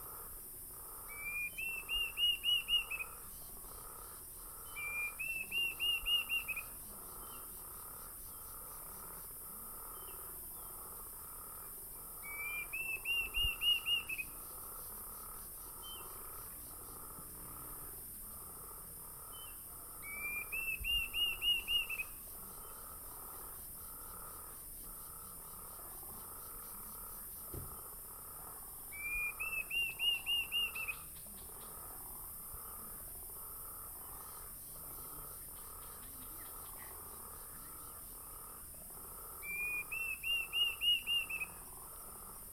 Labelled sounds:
Diederik Cuckoo (Chrysococcyx caprius)
- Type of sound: song
- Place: Satao Elerai, Kajiado County, Kenya
- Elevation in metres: 1500
- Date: 2017-12-24 19:00